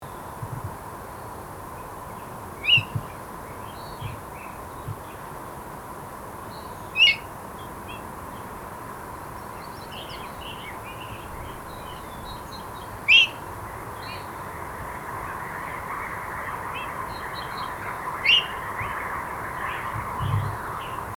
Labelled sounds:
Black-headed Grosbeak (Pheucticus melanocephalus)
- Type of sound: call
- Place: Reef Campground, Carr Canyon, Huachuca Mtns, Cochise, AZ, United States
- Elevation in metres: 2200
- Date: 2021-05-20 06:30